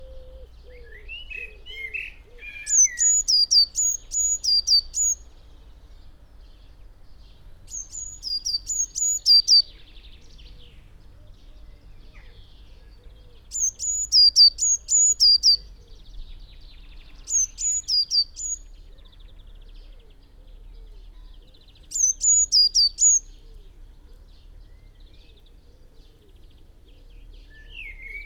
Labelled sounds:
Coal Tit (Periparus ater)
- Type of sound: call
- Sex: male
- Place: Ryedale District (near Helperthorpe), North Yorkshire, England, United Kingdom
- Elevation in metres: 80
- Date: 2012-04-23 06:19
- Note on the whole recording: Coal tit soundscape ... not filtered ... parabolic